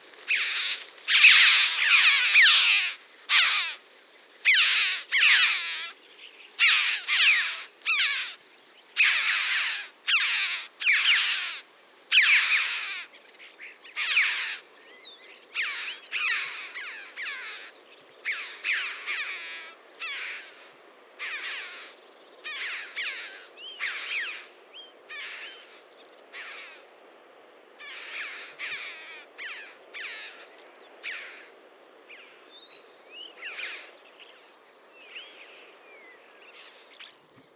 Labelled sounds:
Red-billed Chough (Pyrrhocorax pyrrhocorax)
- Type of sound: flight call
- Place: Ouessant, Finistère, Bretagne, France
- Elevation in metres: 20
- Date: 2020-08-16 09:00